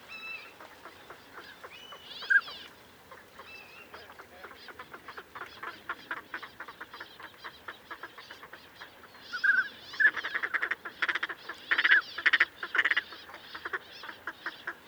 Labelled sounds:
Northern Pintail (Anas acuta)
- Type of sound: call